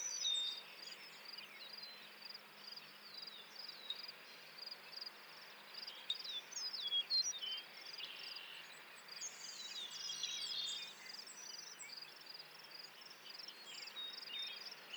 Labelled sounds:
Grasshopper Sparrow (Ammodramus savannarum)
- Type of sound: song